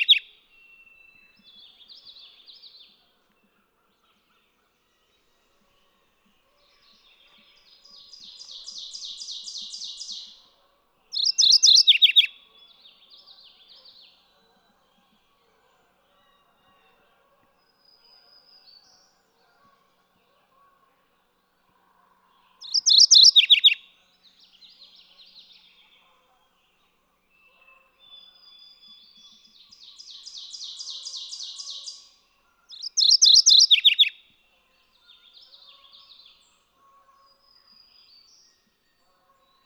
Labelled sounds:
Mourning Warbler (Geothlypis philadelphia)
- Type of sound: song